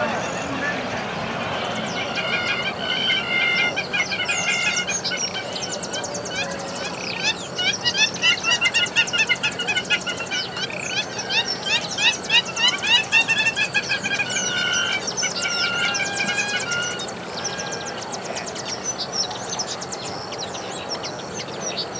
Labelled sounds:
Hamerkop (Scopus umbretta)
- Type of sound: call, flight call
- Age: adult
- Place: Homa Bay Town (near Homa Bay), Asego, Homa Bay County, Kenya
- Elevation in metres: 1100
- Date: 2023-05-29 07:00